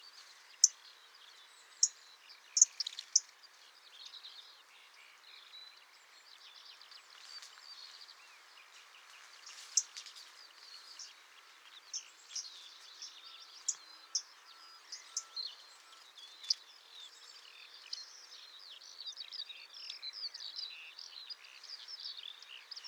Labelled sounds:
Yellowhammer (Emberiza citrinella)
- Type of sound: flight call
- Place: Villepreux, Yvelines, Île-de-France, France
- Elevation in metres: 80
- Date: 2020-03-17 07:00